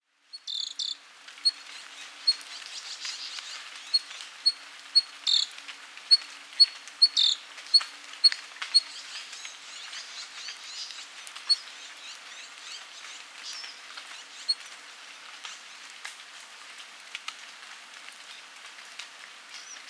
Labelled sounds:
Little Pied Flycatcher (Ficedula westermanni)
- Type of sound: call
- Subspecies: westermanni
- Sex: male
- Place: Telecom loop. Fraser's Hill (Bukit Fraser), Pahang, Malaysia
- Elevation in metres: 1300
- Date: 2017-01-22 08:20
- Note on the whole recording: male vocalising, female also present